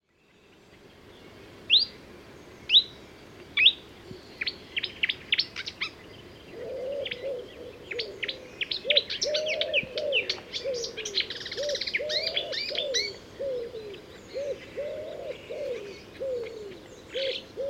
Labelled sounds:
Marsh Warbler (Acrocephalus palustris)
- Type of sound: song
- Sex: male
- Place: Lektorsstigen (near Stockholm), Stockholm Municipality, Stockholms län, Sweden
- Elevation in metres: 20
- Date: 2023-06-25 07:30